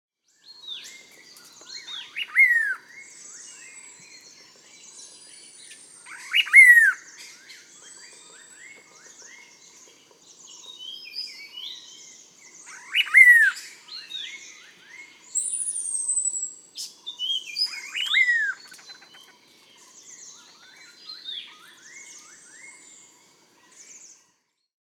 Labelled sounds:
Malayan Laughingthrush (Trochalopteron peninsulae)
- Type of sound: call, song
- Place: Fraser's Hill, Pahang, Malaysia
- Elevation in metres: 1200
- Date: 2019-09-15 08:00